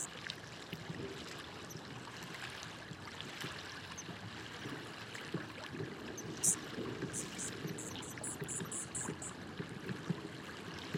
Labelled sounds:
Savannah Sparrow (Passerculus sandwichensis)